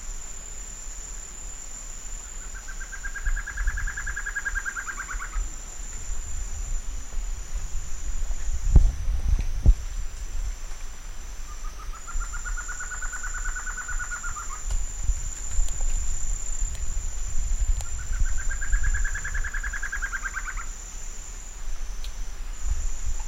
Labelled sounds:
Amazonian Antshrike (Thamnophilus amazonicus)
- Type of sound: song